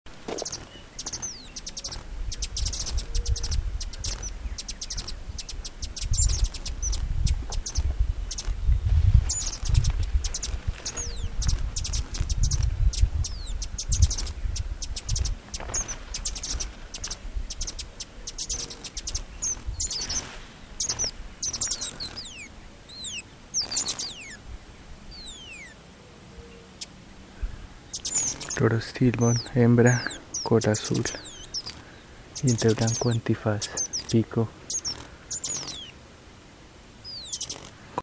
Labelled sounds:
Red-billed Emerald (Chlorostilbon gibsoni)
- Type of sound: song
- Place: Coloso, Sucre, Montes de Maria, Colombia
- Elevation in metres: 300
- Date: 2011-08-08 08:00
- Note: feMALE